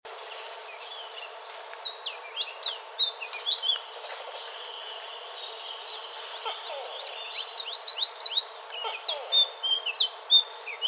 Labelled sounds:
Ashy-bellied White-eye (Zosterops citrinella)
- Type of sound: song
- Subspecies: albiventris
- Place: Wetar, near Naumatong Village, Maluku, Indonesia
- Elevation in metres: 15
- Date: 2013-10-21 17:40